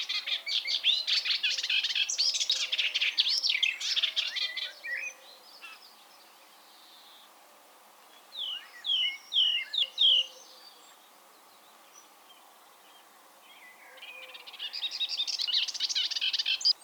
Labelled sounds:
Melodious Warbler (Hippolais polyglotta)